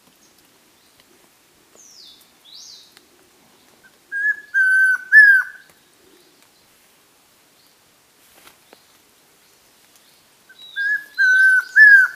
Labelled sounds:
Chestnut-crowned Antpitta (Grallaria ruficapilla)
- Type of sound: song